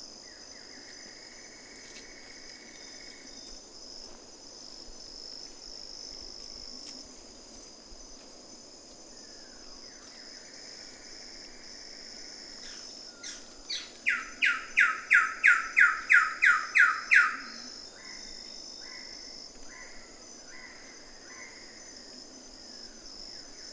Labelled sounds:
Wilson's Bird-of-paradise (Diphyllodes respublica)
- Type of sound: song